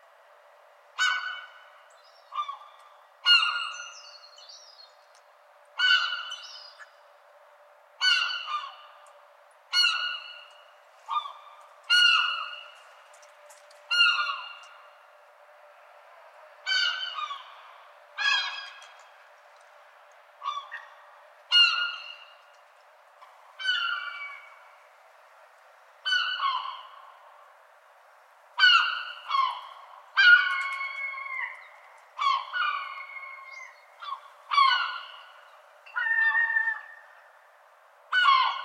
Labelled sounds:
European Herring Gull (Larus argentatus)